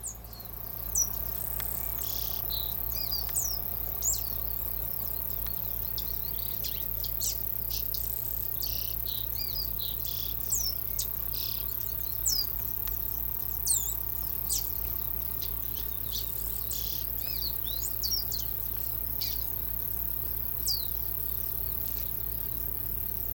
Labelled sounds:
Ruddy-breasted Seedeater (Sporophila minuta)
- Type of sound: alarm call
- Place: Santa Cruz, Marcovia, Honduras
- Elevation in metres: 10
- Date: 2013-05-19 17:30